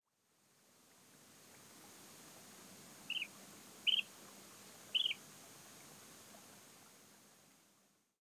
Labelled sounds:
Lesser Sand Plover (Charadrius mongolus)
- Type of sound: flight call, nocturnal flight call
- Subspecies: mongolus
- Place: Jiuduansha Wetland National Nature Reserve, Shanghai, China
- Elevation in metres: 0
- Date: 2023-09-07 21:45